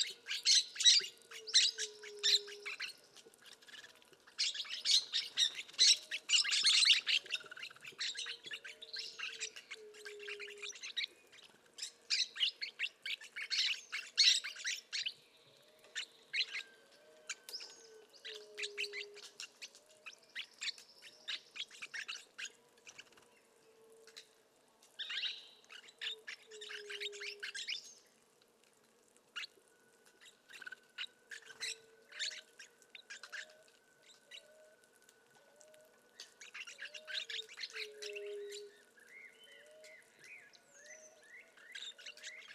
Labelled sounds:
Mexican Parrotlet (Forpus cyanopygius)
- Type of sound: call